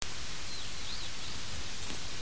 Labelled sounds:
Yellow-breasted Brushfinch (Atlapetes latinuchus)
- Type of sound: song
- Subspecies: yariguierum
- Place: Lepipuerto, Serrania de los Yariguies, Colombia
- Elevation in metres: 2900